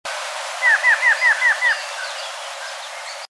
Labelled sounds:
Variable Antshrike (Thamnophilus caerulescens)
- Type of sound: song
- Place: Itatiaia National Park, Três Picos trail, Itatiaia, Rio de Janeiro, Brazil
- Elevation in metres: 1200
- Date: 1999-10-14 00:00